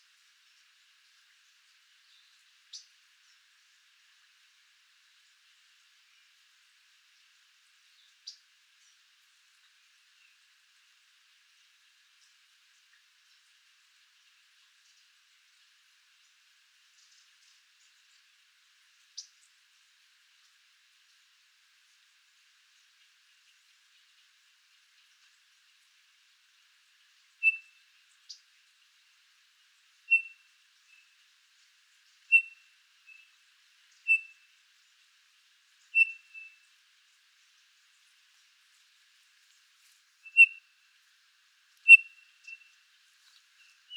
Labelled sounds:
Townsend's Solitaire (Myadestes townsendi)